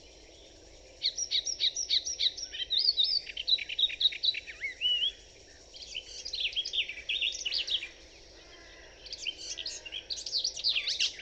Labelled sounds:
Icterine Warbler (Hippolais icterina)
- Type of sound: song
- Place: Hummelstaviken, Trögden, Uppland, Sweden
- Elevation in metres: 0
- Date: 2023-06-03 05:12
- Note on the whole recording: SNR 50dB(ISO/ITU)